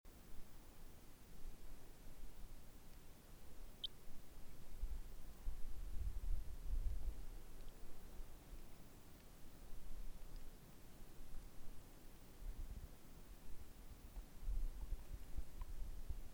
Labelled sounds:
Grey-bellied Shrike-Tyrant (Agriornis micropterus)
- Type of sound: call
- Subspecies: micropterus
- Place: Estancia Las Flores (Lago Colhue Huapi), Valle Hermoso, Sarmiento, Chubut, Argentina
- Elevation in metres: 200
- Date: 2010-10-21